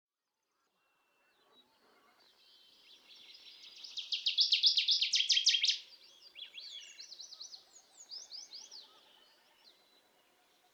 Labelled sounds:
Northern Waterthrush (Parkesia noveboracensis)
- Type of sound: song
- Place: Kougarrok Road, Nome, Alaska, United States
- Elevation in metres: 10
- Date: 2017-06-06 04:49